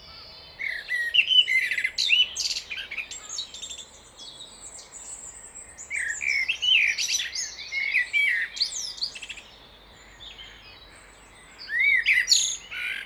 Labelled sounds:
Common Blackbird (Turdus merula)